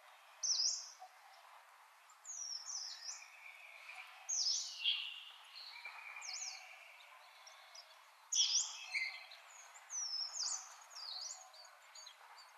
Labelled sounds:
Yellow-browed Warbler (Phylloscopus inornatus)